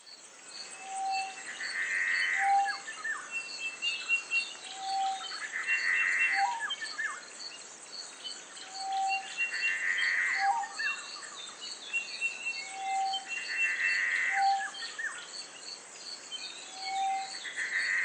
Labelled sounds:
Turati's Boubou (Laniarius turatii)
- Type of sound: song
- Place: Mpak, Ziguinchor, Casamance, Senegal
- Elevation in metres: 30
- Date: 2019-07-06 07:30
- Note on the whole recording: Duet by 2-3 birds; same as XC485978